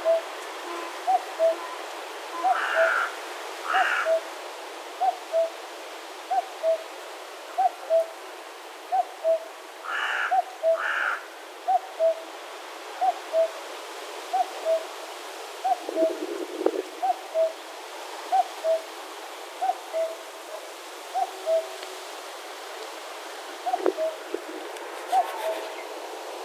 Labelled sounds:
Common Cuckoo (Cuculus canorus)
- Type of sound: song